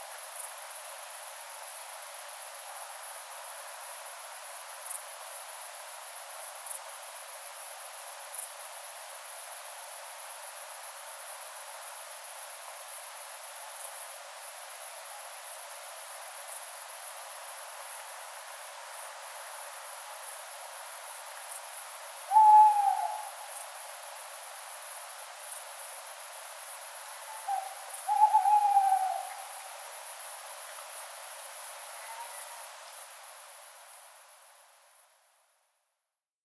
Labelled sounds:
Tawny Owl (Strix aluco)
- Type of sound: song